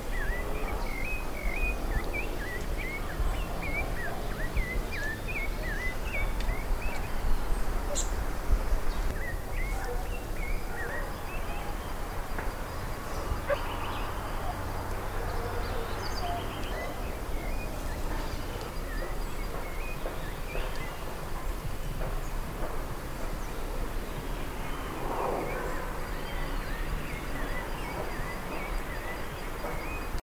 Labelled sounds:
Rufous-bellied Thrush (Turdus rufiventris)
- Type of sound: song